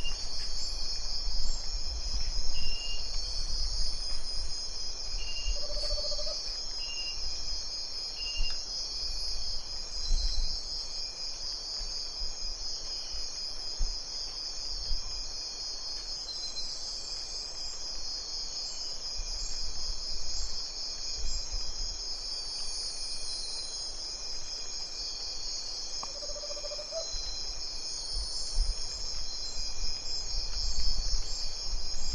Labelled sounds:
Tropical Screech Owl (Megascops choliba)
- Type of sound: song